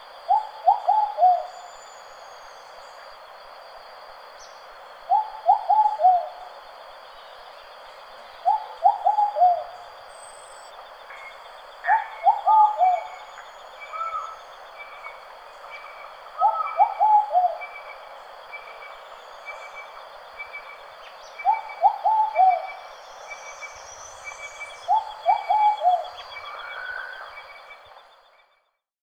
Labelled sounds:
Ruddy Pigeon (Patagioenas subvinacea)
- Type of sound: song